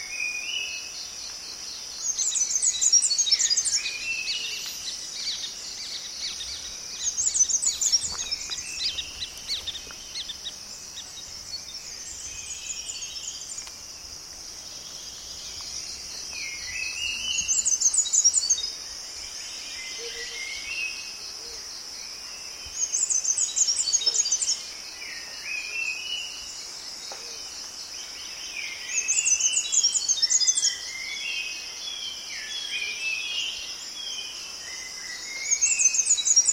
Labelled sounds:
Black-crowned White-eye (Zosterops atrifrons)
- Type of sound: song